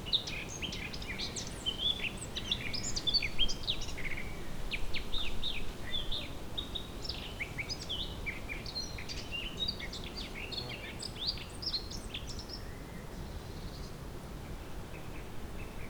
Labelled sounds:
Eurasian Blackcap (Sylvia atricapilla)
- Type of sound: song